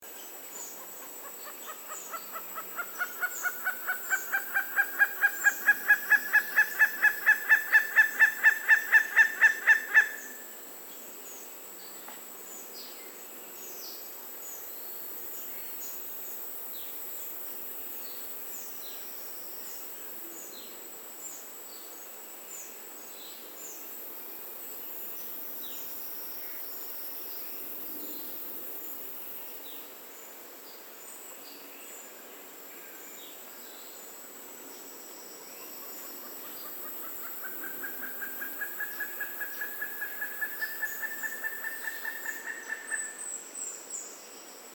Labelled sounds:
Grey-headed Kite (Leptodon cayanensis)
- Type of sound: call
- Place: Pipeline Road, Colon, Panama
- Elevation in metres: 50
- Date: 2009-03-24 08:10